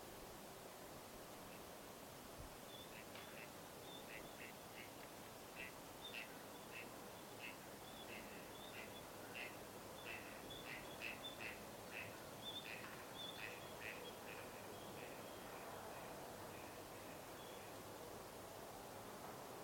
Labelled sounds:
Gadwall (Mareca strepera)
- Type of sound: flight call, nocturnal flight call
- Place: Bidasoaldea (near Hondarribia), Gipuzkoa, Euskadi, Spain
- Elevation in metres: 10
- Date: 2021-05-04 23:30